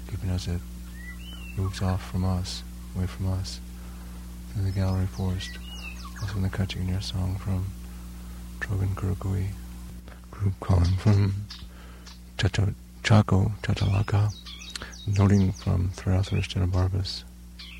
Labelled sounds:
Chestnut-bellied Guan (Penelope ochrogaster)
- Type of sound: alarm call